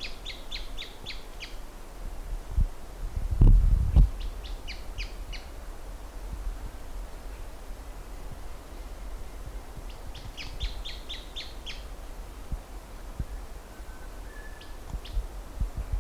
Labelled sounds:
White-throated Tyrannulet (Mecocerculus leucophrys)